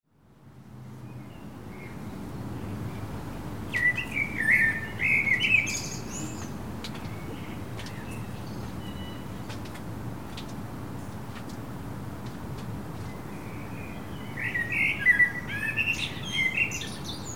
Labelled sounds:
Common Blackbird (Turdus merula)
- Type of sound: song
- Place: Near the Royal Botanic Gardens, Kew, West London UK, United Kingdom
- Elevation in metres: 10
- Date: 2019-06-24 20:00
- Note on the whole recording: This male blackbird was recorded very near Kew Gardens (the Royal Botanic Gardens, Kew) in west London, in one of the back gardens on Kew Road. Other blackbirds are also singing. Loud clear voice. Planes landing at Heathrow often dominate this soundscape but the other runway was obviously being used